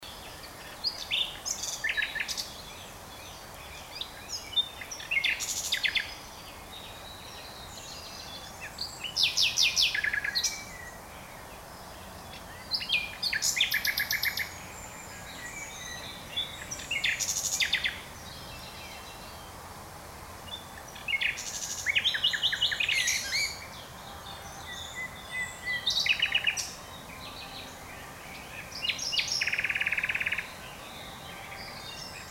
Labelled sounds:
Common Nightingale (Luscinia megarhynchos)
- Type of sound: song
- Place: Westduinpark, Den Haag, Zuid-Holland, Netherlands
- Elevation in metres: 10
- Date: 2013-05-30 21:47